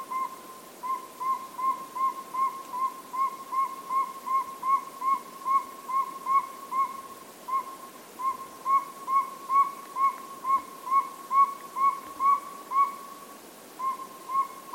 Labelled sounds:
Northern Saw-whet Owl (Aegolius acadicus)